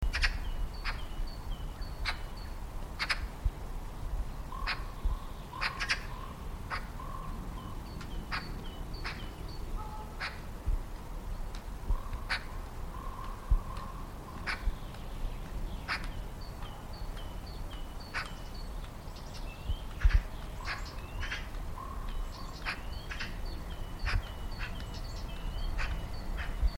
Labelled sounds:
Eurasian Magpie (Pica pica)
- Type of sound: call
- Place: Luoma, Kirkkonummi, Uusimaa, Finland
- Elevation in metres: 20
- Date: 2015-04-06 10:21
- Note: Magpie calls, not filtered